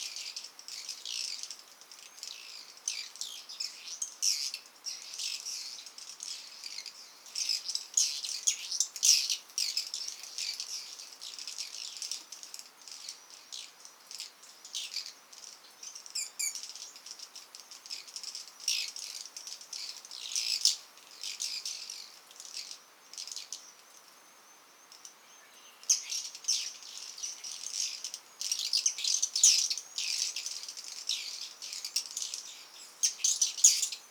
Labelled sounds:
Mascarene Swiftlet (Aerodramus francicus)